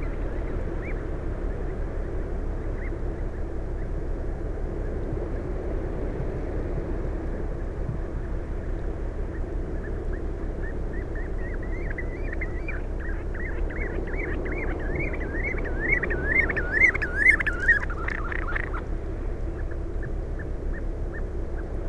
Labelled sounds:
Common Ringed Plover (Charadrius hiaticula)
- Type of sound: nocturnal flight call